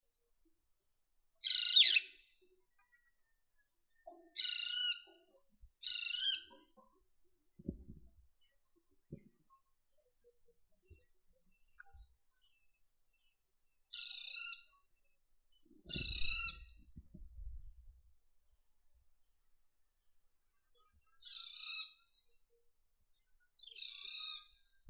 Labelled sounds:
Boat-billed Flycatcher (Megarynchus pitangua)
- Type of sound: alarm call, call
- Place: Heredia Province, Costa Rica
- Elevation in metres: 1200
- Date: 2014-03-09 05:30
- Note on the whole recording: Interacción de dos individuos